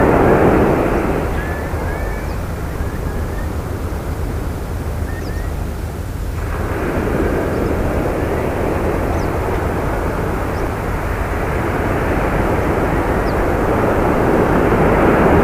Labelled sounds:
Western Yellow Wagtail (Motacilla flava)
- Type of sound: flight call
- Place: Ireland (near Tacumshane), Wexford, County Wexford, Ireland
- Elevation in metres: 0
- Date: 2021-09-15 17:00